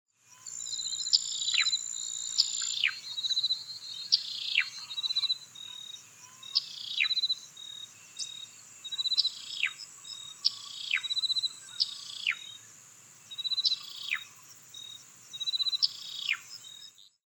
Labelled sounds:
Croaking Cisticola (Cisticola natalensis)
- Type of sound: song
- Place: near Choma, Zambia
- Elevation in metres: 1000
- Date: 2009-02-03